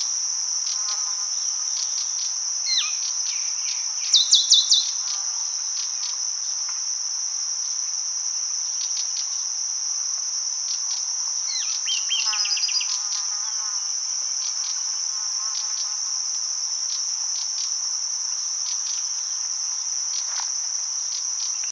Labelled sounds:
Zapata Wren (Ferminia cerverai)
- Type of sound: song